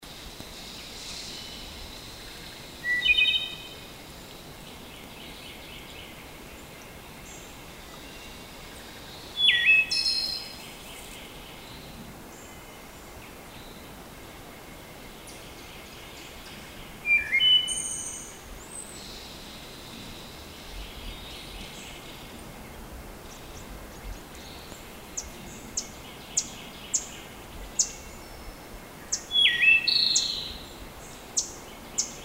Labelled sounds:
Wood Thrush (Hylocichla mustelina)
- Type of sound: song
- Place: Cherokee Woodlot, Knoxville, Tennessee, United States
- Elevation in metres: 150
- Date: 2011-05-01